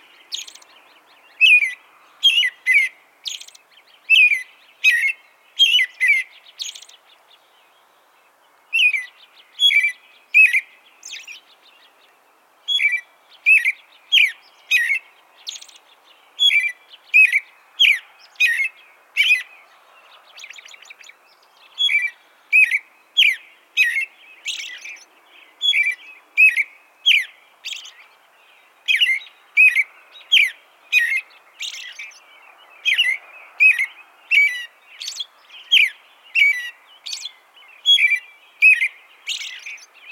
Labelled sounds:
American Robin (Turdus migratorius)
- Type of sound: song